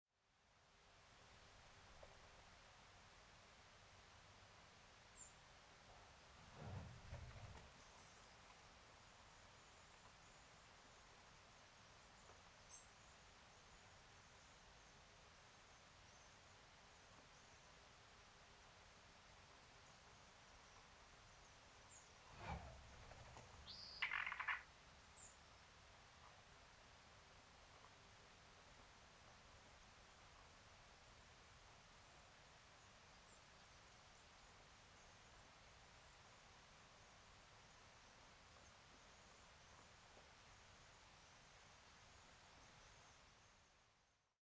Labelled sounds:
White-rumped Swift (Apus caffer)
- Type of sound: begging call, call
- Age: adult, juvenile
- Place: Córdoba (near Santa María de Trassierra), Córdoba, Andalucía, Spain
- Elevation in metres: 360
- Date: 2021-10-06
- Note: pareja de vencejo cafre que duerme en el nido con sus pollos. primero entra uno de los progenitores y al llegar el segundo alguno emite una llamada de saludo. El hábitat consiste en el drenaje de agua de una carretera que circula por una zona escarpada cubierta de bosque mediterráneo con matorral. Una golondrina dáurica construyó su nido allí el cual fue usurpado por los vencejos